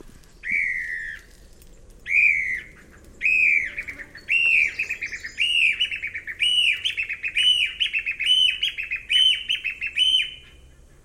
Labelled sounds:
White-breasted Mesite (Mesitornis variegatus)
- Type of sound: song
- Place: Ankarafantsika Nature Reserve, plateau, Madagascar
- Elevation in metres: 150
- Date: 2017-11-15 10:30